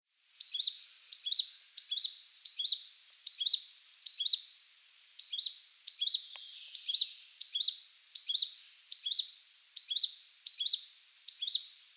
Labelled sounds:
Hume's Leaf Warbler (Phylloscopus humei)
- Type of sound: call
- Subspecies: humei
- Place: Ridder, Ivanovskiy Mountains, Kazakhstan
- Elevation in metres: 1300
- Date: 2013-06-29 05:00